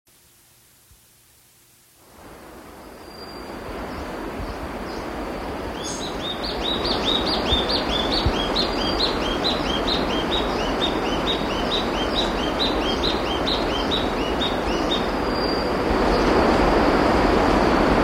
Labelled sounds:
Spot-backed Antbird (Hylophylax naevius)
- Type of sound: song
- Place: Cock-of-the-Rock Lodge, San Pedro, Pilcopata Road, Dpto. Cusco, Peru
- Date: 2008-02-15 06:59